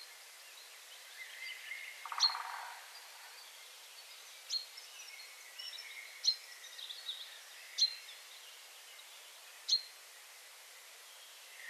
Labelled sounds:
Common Chaffinch (Fringilla coelebs)
- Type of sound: song